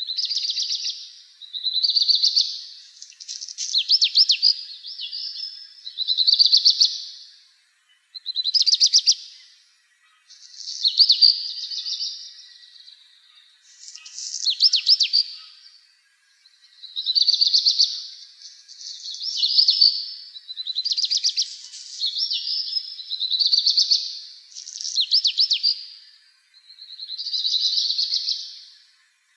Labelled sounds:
Black Redstart (Phoenicurus ochruros)
- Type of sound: song